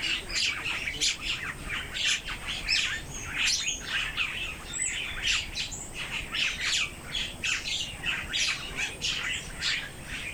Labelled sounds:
Lesser Blue-eared Starling (Lamprotornis chloropterus)